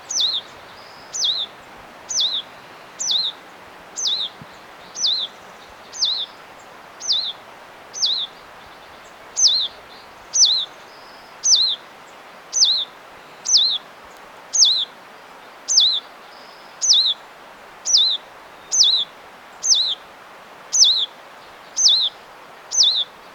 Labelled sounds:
Hutton's Vireo (Vireo huttoni)
- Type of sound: song